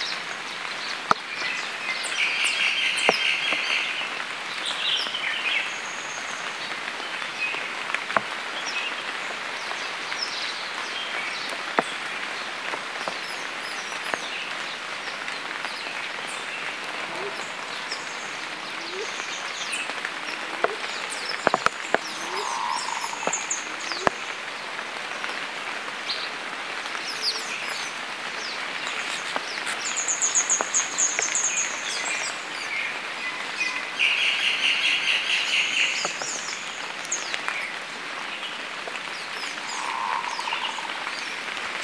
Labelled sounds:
Common Myna (Acridotheres tristis)